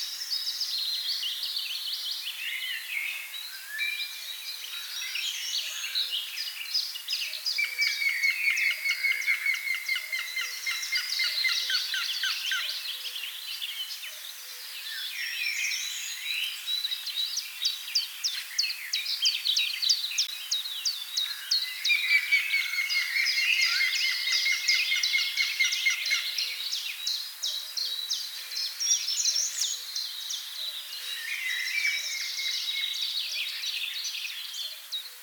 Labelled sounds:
Grey-headed Woodpecker (Picus canus)
- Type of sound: song